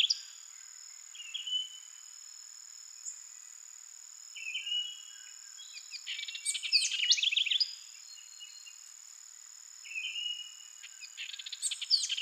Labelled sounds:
House Wren (Troglodytes aedon)
- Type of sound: song